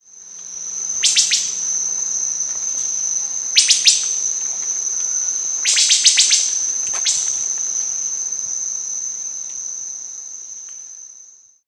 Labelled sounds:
Wood Thrush (Hylocichla mustelina)
- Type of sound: call
- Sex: male
- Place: Chan Chich Lodge, Belize
- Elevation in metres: 140
- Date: 2014-12-26 17:25
- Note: High-pass filter applied to mitigate noise from the lodge generator